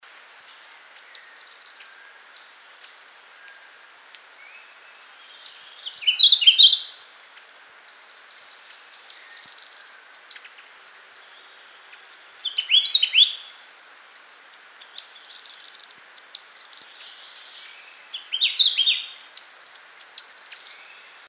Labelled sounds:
Grey Crested Tit (Lophophanes dichrous)
- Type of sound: song
- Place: Wu Yi-Peng, Sichuan, China
- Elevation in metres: 2550
- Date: 2006-04-26 10:30